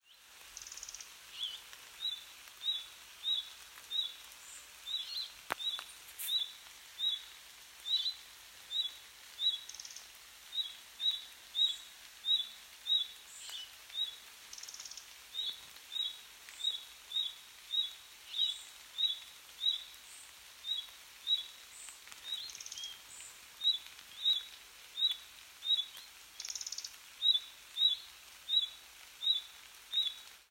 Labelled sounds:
Red-breasted Flycatcher (Ficedula parva)
- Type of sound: call
- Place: Eurajoki, Säppi, Finland
- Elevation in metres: 0
- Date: 2019-07-17 14:00
- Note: Humid coniferous forest. Two birds and two call types can be heard: a rattle and a "flute" call